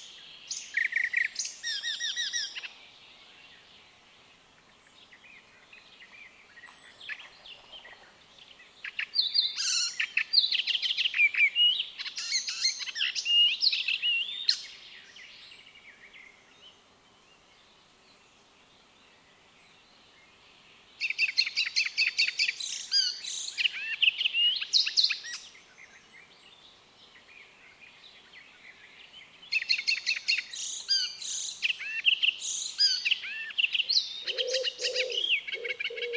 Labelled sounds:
Icterine Warbler (Hippolais icterina)
- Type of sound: song